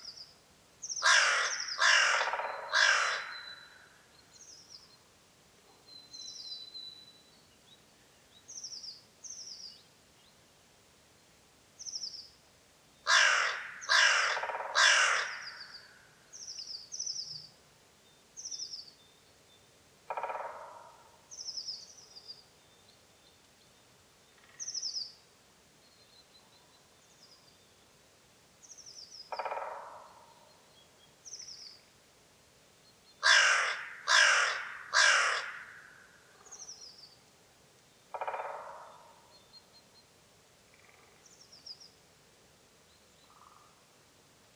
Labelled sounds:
Hooded Crow (Corvus cornix)
- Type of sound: call